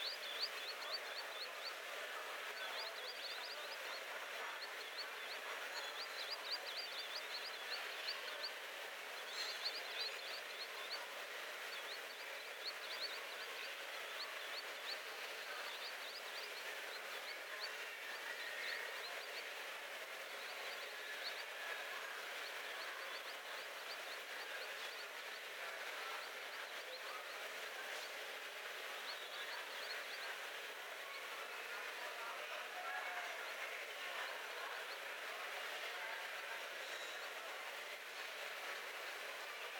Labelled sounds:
Green Sandpiper (Tringa ochropus)
- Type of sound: nocturnal flight call